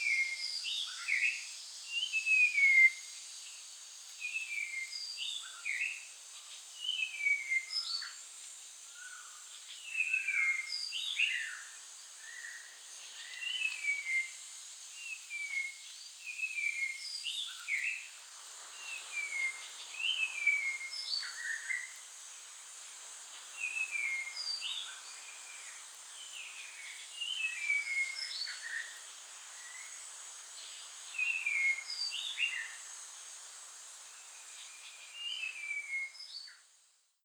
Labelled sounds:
White-vented Shama (Copsychus niger)